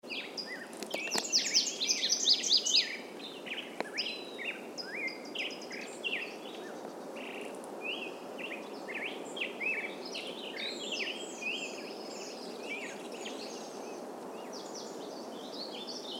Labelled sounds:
Lazuli Bunting (Passerina amoena)
- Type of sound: song
- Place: Pinnacles National Park, San Benito County, California, United States
- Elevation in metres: 480
- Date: 2019-05-20 15:00